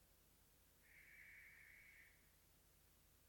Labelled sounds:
Western Barn Owl (Tyto alba)
- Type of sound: nocturnal flight call
- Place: Kinloch, Isle of Rum, Scotland, United Kingdom
- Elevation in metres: 10
- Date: 2021-03-21 03:04
- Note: Barn owl?